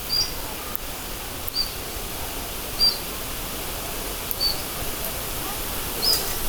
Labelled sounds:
Common Chiffchaff (Phylloscopus collybita)
- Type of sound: call
- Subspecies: tristis
- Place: Varbó, Miskolci, Borsod-Abaúj-Zemplén, Hungary
- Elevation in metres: 190
- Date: 2022-07-12 17:00